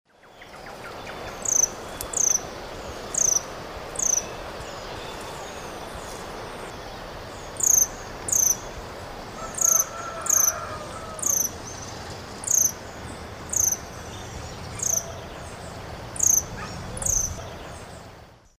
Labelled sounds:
Glittering-throated Emerald (Chionomesa fimbriata)
- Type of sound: song
- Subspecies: fluviatilis
- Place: Zamora-Chinchipe: Río Bombuscaro, Ecuador
- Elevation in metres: 1000